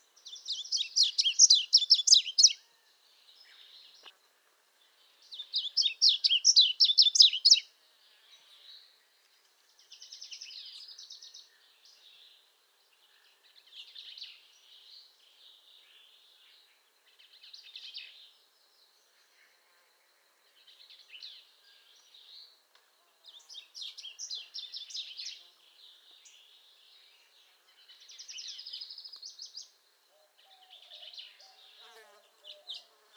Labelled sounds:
Varied Bunting (Passerina versicolor)
- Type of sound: song